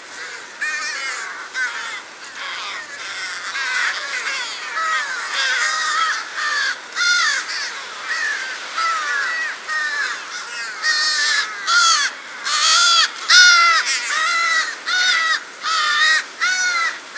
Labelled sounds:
American Crow (Corvus brachyrhynchos)
- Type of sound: call